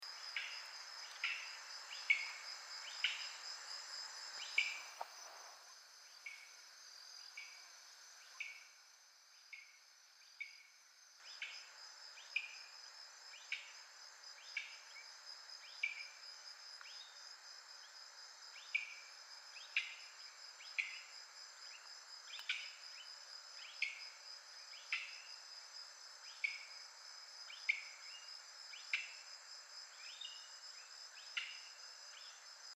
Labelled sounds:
Rufous-bellied Chachalaca (Ortalis wagleri)
- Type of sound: call
- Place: Rio La Tovara, Matanchén, San Blas, Nayarit, Mexico
- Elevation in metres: 10
- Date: 2019-04-27 19:48
- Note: evening calls at La Tovara